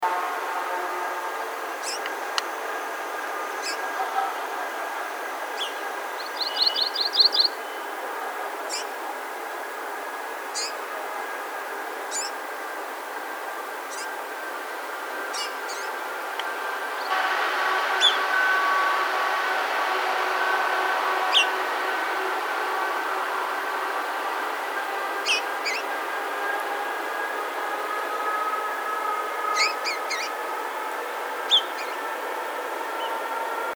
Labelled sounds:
Great Rosefinch (Carpodacus rubicilla)
- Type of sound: call
- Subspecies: severtzovi
- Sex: male
- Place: Balang Shan Pass, Sichuan, China
- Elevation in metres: 4360
- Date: 2013-05-29 10:20
- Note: Single call note from a male on the ground nearby